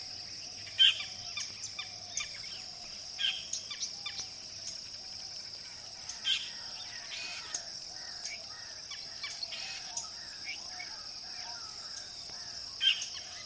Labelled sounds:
White-bellied Drongo (Dicrurus caerulescens)
- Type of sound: call, song
- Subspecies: insularis
- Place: Palm Garden Hotel, Anuradhapura, North Central Province, Sri Lanka
- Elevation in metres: 110
- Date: 2014-12-09 07:30